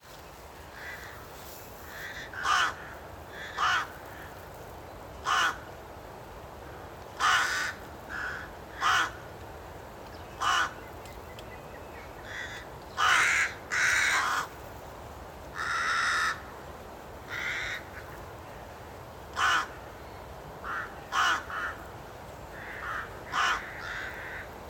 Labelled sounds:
Rook (Corvus frugilegus)
- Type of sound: call
- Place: Handschuhsheimer Feld, (near Heidelberg), Baden-Württemberg, Germany
- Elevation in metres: 110
- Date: 2024-02-06 14:10